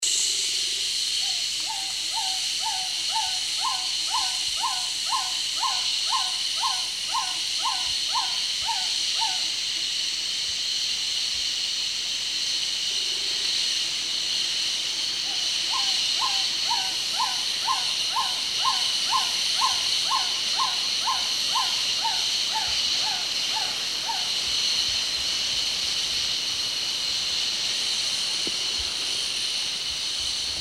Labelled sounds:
Black-tailed Trogon (Trogon melanurus)
- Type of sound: song
- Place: Yasuni NP at Parakeet Lick, Orellana, Ecuador
- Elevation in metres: 250
- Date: 2007-02-15 15:35
- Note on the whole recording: Natural song (or response to whistled imitation?) from a male in terra firme on ridge. 15m up. In back is sound of Brotogeris at parakeet lick